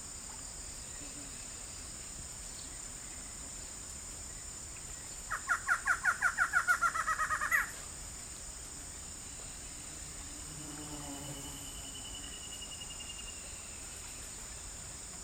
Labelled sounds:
Barred Antshrike (Thamnophilus doliatus)
- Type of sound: song